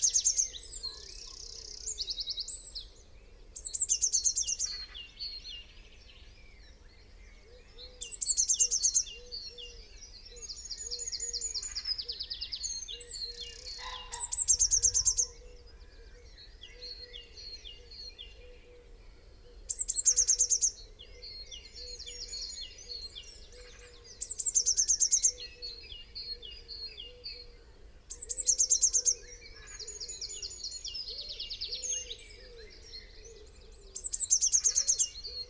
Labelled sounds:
Eurasian Blue Tit (Cyanistes caeruleus)
- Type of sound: call